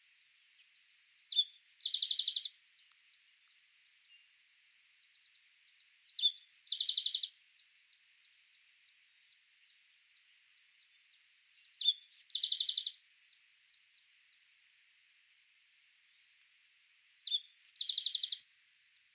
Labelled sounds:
Collared Towhee (Pipilo ocai)
- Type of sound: song